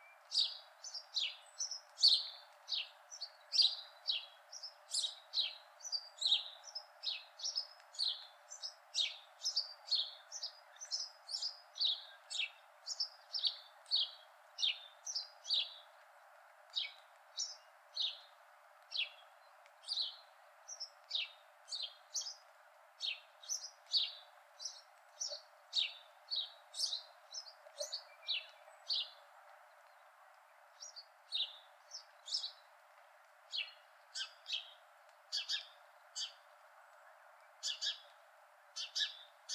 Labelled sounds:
Eurasian Tree Sparrow (Passer montanus)